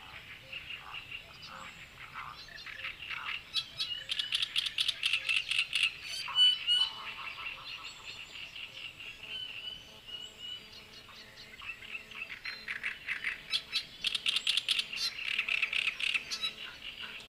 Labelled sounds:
Great Reed Warbler (Acrocephalus arundinaceus)
- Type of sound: song